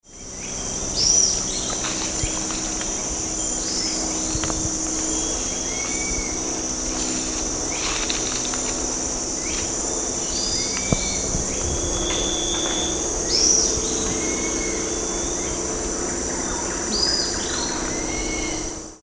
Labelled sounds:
Orange-eyed Flatbill (Tolmomyias traylori)
- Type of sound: call?
- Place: Ayzana, Upriver from Otorongo Lodge, Loreto, Peru
- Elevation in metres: 85
- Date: 2011-08-07 16:32
- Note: After playback. 8-10 m. up in varzea forest. Boat in BG. 2 birds. Same bird as previous and next cuts